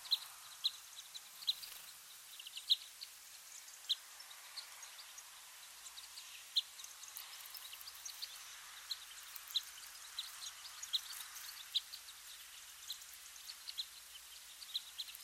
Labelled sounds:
Red Crossbill (Loxia curvirostra)